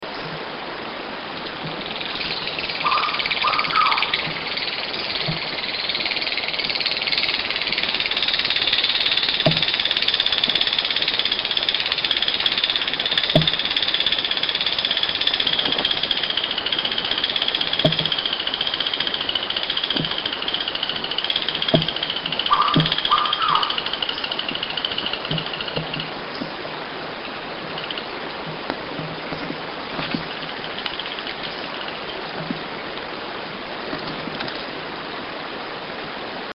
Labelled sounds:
Olivaceous Woodcreeper (Sittasomus griseicapillus)
- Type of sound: call
- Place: Fazenda Santa Rita, Parque Nacional da Serra do Itajaí, Indaial, Santa Catarina, Brazil
- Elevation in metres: 770
- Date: 2007-10-09